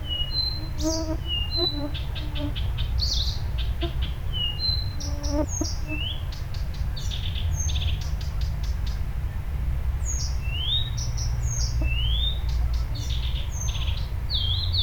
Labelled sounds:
Blyth's Reed Warbler (Acrocephalus dumetorum)
- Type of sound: song